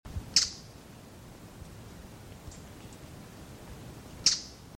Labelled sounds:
Flammulated Treehunter (Thripadectes flammulatus)
- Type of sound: chek
- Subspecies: flammulatus
- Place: Rio Oirá, frontera con Colombia, Apure, Venezuela
- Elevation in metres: 2350
- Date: 1986-01-03